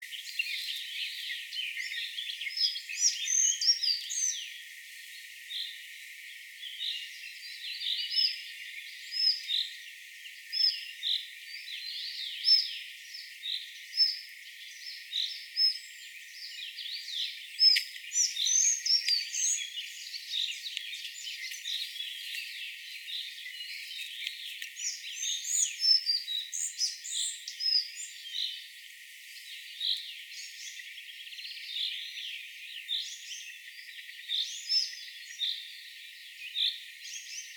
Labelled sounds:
Collared Flycatcher (Ficedula albicollis)
- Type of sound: call, song
- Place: Cheboksary, gorod Cheboksary, Республика Чувашская - Чувашия, Russian Federation
- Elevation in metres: 190
- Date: 2014-05-30 11:30